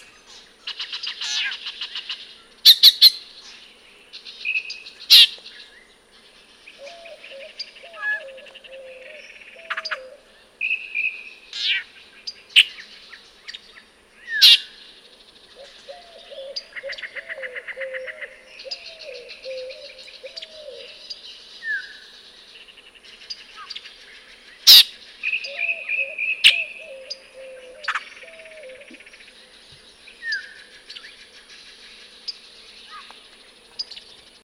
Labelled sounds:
Yellow-breasted Chat (Icteria virens)
- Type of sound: song